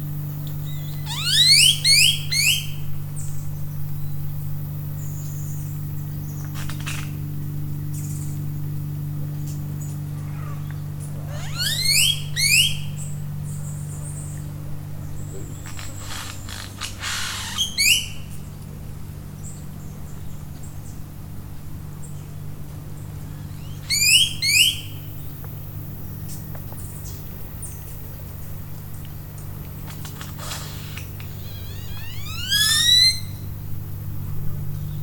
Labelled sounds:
Great-tailed Grackle (Quiscalus mexicanus)